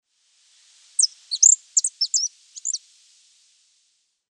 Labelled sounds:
Saffron Finch (Sicalis flaveola)
- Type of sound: song
- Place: Parque Oceanico, Coronilla, Rocha, Argentina
- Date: 2004-09-19